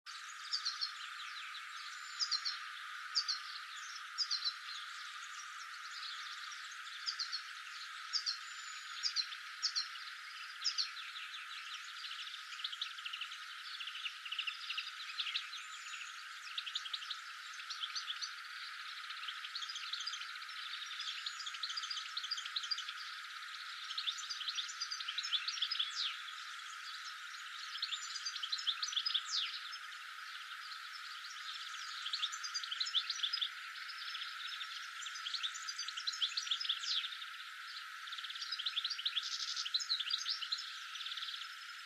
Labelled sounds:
European Goldfinch (Carduelis carduelis)
- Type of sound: call, flight call, song
- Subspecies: parva
- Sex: male
- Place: parque del alamillo, sevilla, andalucía, Spain
- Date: 2015-04-06